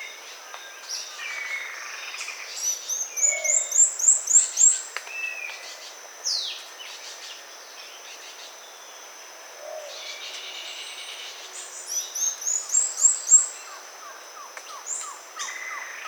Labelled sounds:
Spectacled Bristle Tyrant (Pogonotriccus orbitalis)